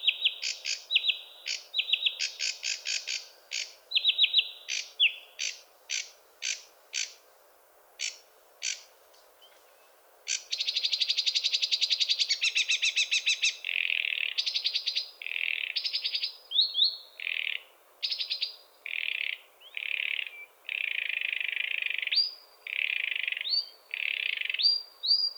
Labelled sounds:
Sedge Warbler (Acrocephalus schoenobaenus)
- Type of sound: song